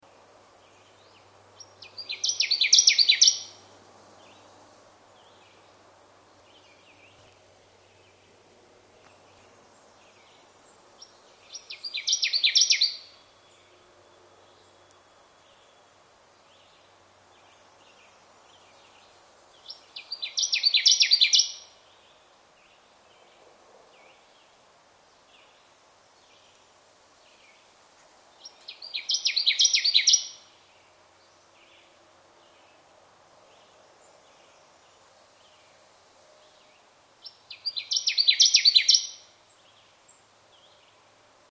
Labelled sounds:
Connecticut Warbler (Oporornis agilis)
- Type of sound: song
- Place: Long Lake, Alberta, Canada
- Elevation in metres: 700
- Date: 2014-06-06 06:30